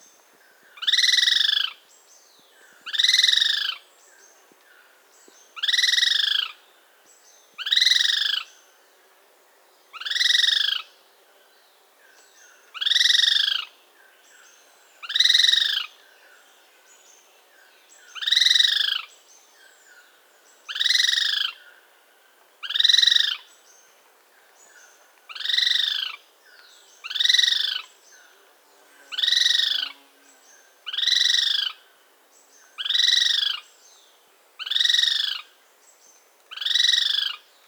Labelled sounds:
Perija Tapaculo (Scytalopus perijanus)
- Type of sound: song
- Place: Manaure, Cesar, Colombia
- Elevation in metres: 1800
- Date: 2018-12-09 08:00